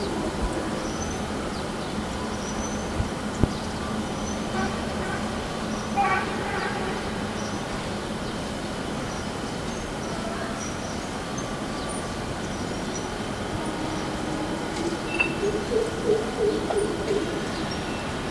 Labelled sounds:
Greater Coucal (Centropus sinensis)
- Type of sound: song